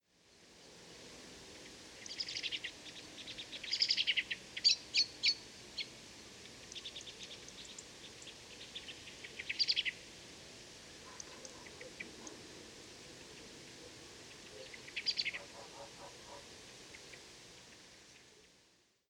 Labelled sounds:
Common Blackbird (Turdus merula)
- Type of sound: alarm call, call
- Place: El Baix Camp (near Riudecols), Tarragona, Catalonia, Spain
- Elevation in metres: 340
- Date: 2020-01-05 18:30